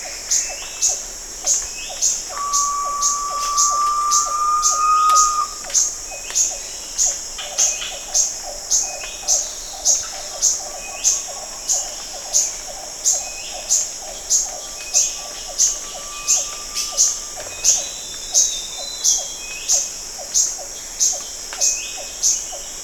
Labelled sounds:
Black-crowned Pitta (Erythropitta ussheri)
- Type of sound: song
- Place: Borneo Rainforest Lodge, Danum Valley, Sabah, Borneo, Malaysia
- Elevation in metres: 150
- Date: 2010-07-21 09:00